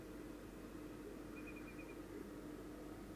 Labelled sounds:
Eurasian Whimbrel (Numenius phaeopus)
- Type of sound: nocturnal flight call
- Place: Plaça Vila VNG - Catalunya, Spain
- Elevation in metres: 20
- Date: 2020-04-26 21:30